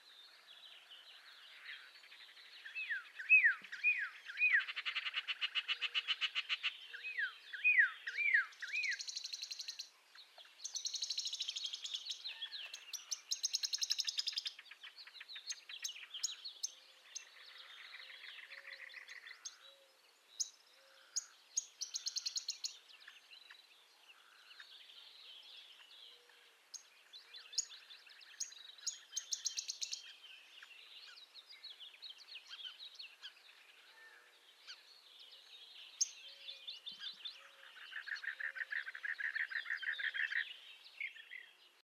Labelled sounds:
Pyrrhuloxia (Cardinalis sinuatus)
- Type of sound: song